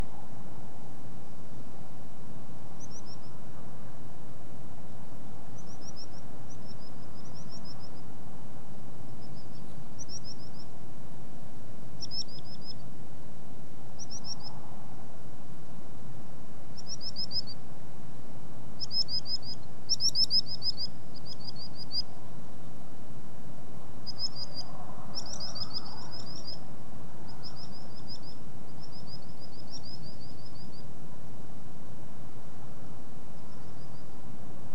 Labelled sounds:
Common Sandpiper (Actitis hypoleucos)
- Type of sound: nocturnal flight call
- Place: Derrynafinnia, County Cork, Ireland
- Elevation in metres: 0
- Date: 2021-07-22 00:00